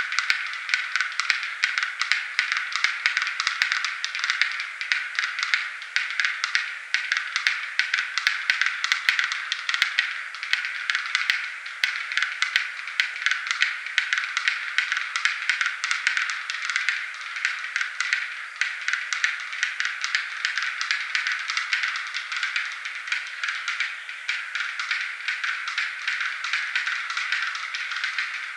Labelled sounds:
Black-billed Capercaillie (Tetrao urogalloides)